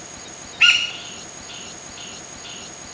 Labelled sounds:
Laced Woodpecker (Picus vittatus)
- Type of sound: call
- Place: Peninsular Malaysia (near Kuala Selangor), Selangor, Malaysia
- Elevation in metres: 10
- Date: 1983-01-11 10:30
- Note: One at edge of mangrove along Selangor River